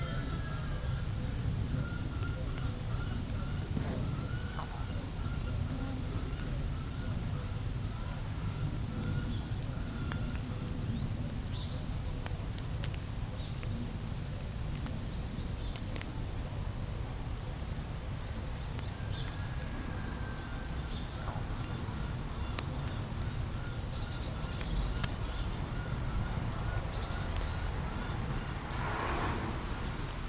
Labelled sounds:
Short-toed Treecreeper (Certhia brachydactyla)
- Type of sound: call
- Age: adult
- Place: Arrondissement Mechelen (near Bornem), Antwerpen, Vlaams Gewest, Belgium
- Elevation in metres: 10
- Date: 2022-07-23 11:40
- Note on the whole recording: Recorded with Recforge II pro on smartphone. Bird was in the tree. Sound recorded N from this location